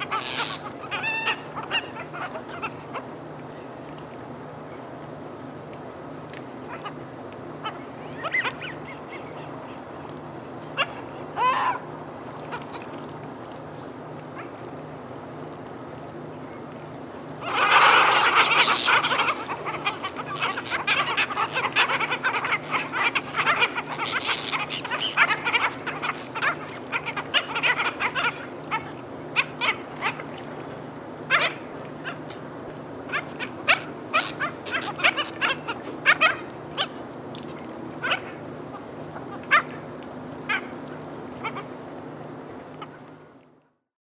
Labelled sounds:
Black Skimmer (Rynchops niger)
- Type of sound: flight call